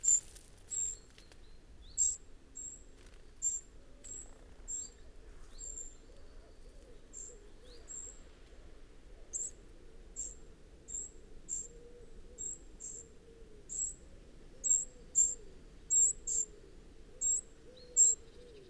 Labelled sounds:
Eurasian Wren (Troglodytes troglodytes)
- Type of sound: call